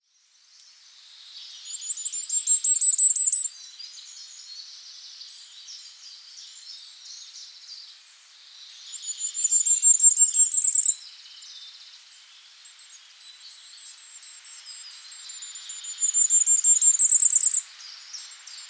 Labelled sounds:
Common Firecrest (Regulus ignicapilla)
- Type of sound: song
- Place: Schiermonnikoog, Schiermonnikoog, Friesland, Netherlands
- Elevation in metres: 10
- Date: 2015-05-03 12:00